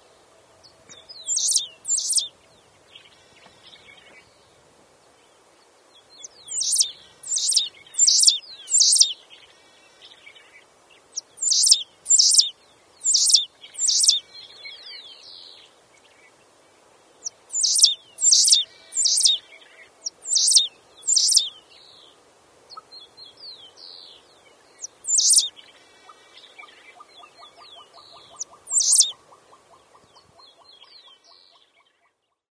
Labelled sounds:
Band-tailed Sierra Finch (Porphyrospiza alaudina)
- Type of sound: song